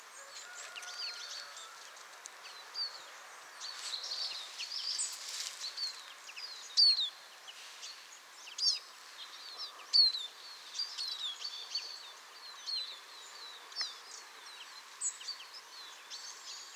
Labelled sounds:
Eurasian Siskin (Spinus spinus)
- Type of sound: flight call
- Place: Biscarrosse, Landes, Nouvelle-Aquitaine, France
- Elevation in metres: 20
- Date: 2019-10-27 08:00